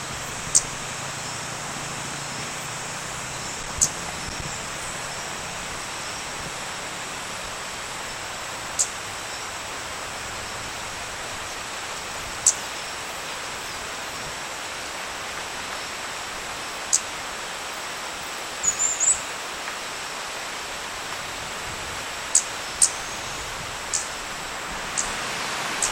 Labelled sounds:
Grey-sided Flowerpecker (Dicaeum celebicum)
- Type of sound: call
- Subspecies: celebicum
- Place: Lolayan, Bolaang Mongondow, North Sulawesi, Indonesia
- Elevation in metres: 300
- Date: 2013-09-23 11:00